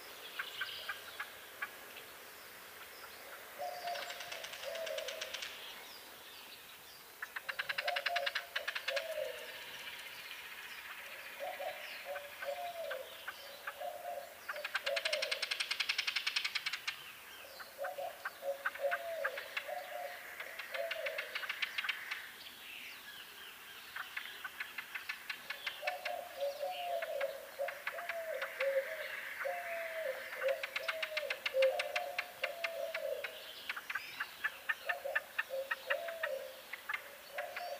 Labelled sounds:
Cactus Wren (Campylorhynchus brunneicapillus)
- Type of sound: call